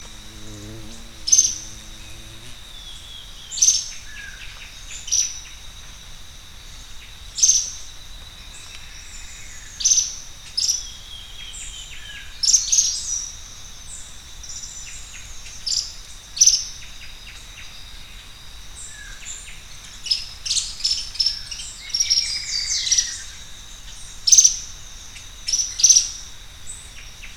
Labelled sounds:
Ochre-breasted Foliage-gleaner (Anabacerthia lichtensteini)